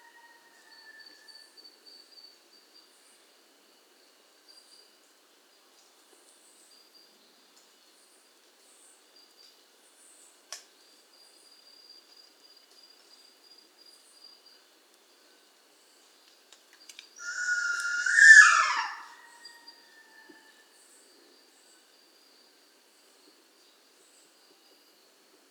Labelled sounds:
Brown Wood Owl (Strix leptogrammica)
- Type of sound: call